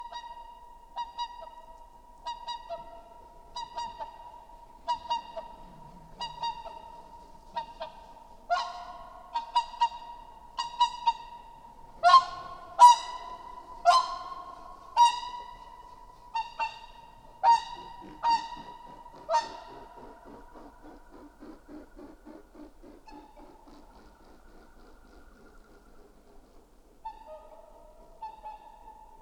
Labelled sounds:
Whooper Swan (Cygnus cygnus)
- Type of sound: flight call
- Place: Södra Flänningen, N om Östervåla, Uppland, Sweden
- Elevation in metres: 70
- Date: 2021-04-07 21:47